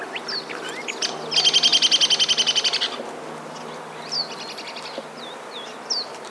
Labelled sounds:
Ladder-backed Woodpecker (Dryobates scalaris)
- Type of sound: call
- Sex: female
- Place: Coon Bluff, Maricopa Co., AZ, United States
- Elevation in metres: 420
- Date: 2015-04-29 08:05
- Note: Female calling in foreground, second bird answered in background. High pass filter ran and amplified